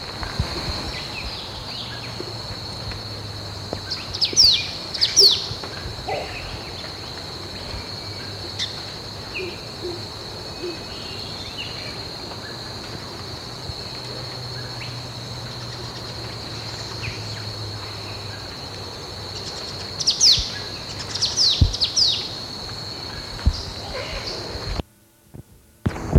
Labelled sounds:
Polynesian Triller (Lalage maculosa)
- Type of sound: call
- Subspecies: pumila
- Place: near Colo-I-Suva, Viti Levu, Fiji
- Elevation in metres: 100